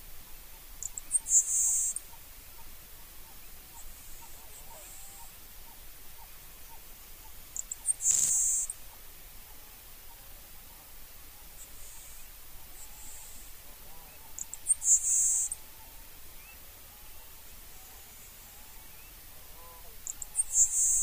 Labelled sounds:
LeConte's Sparrow (Ammospiza leconteii)
- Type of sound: song